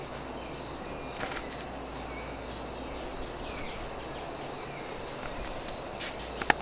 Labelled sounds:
Golden-hooded Tanager (Stilpnia larvata)
- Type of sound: call
- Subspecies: franciscae
- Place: Talari Lodge, Costa Rica
- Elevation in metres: 800
- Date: 2020-03-08 15:30